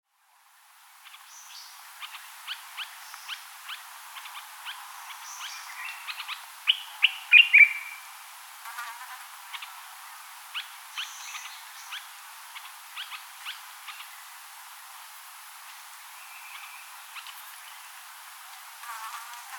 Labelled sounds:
Dark-capped Bulbul (Pycnonotus tricolor)
- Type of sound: call, song
- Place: Gwassi Hills, Kenya
- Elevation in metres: 2200
- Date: 2015-10-28 14:40
- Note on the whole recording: Previously misidentified as Kretschmer's Longbill